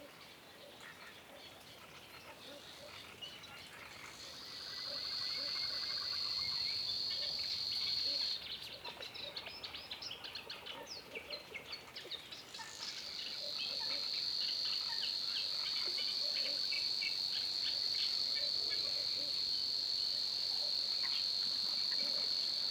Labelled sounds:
Savi's Warbler (Locustella luscinioides)
- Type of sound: song
- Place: Yeşilhisar, Kayseri, Turkey
- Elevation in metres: 1100
- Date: 2022-06-07 17:30